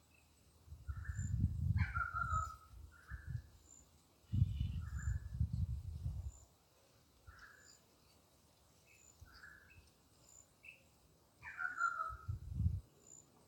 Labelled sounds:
Hornbill Friarbird (Philemon yorki)
- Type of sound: call
- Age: adult
- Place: Cairns Botanical Garden, Queensland, Australia
- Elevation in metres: 0
- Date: 2019-12-25 14:40